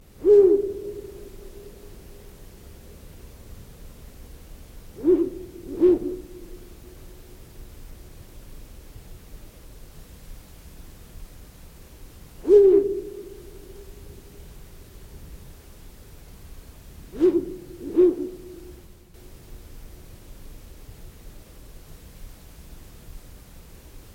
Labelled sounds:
Ural Owl (Strix uralensis)
- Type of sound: song
- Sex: male
- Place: Leivonmäki, Joutsa, Central Finland, Finland
- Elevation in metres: 130
- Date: 2011-03-15 07:00